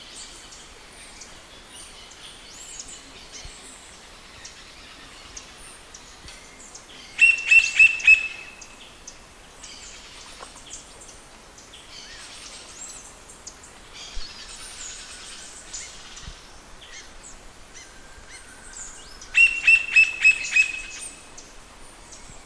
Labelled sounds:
Ochre-backed Woodpecker (Celeus ochraceus)
- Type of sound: call